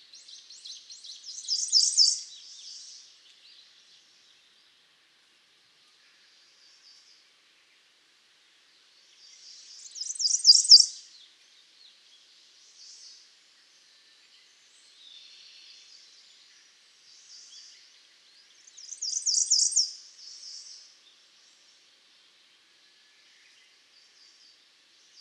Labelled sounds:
Ijima's Leaf Warbler (Phylloscopus ijimae)
- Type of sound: song